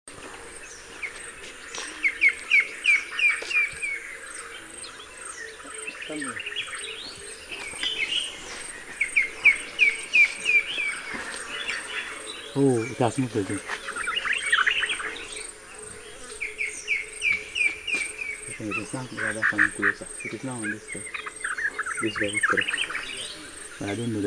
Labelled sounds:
Blue-breasted Kingfisher (Halcyon malimbica)
- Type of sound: song
- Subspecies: forbesi
- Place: feeder road to Sushen Forest, Ghana
- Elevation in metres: 135
- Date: 2016-01-15 08:23